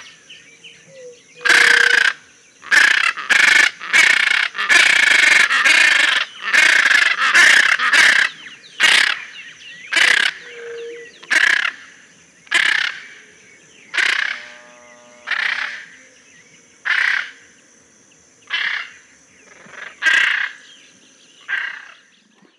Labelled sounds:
Hyacinth Macaw (Anodorhynchus hyacinthinus)
- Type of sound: call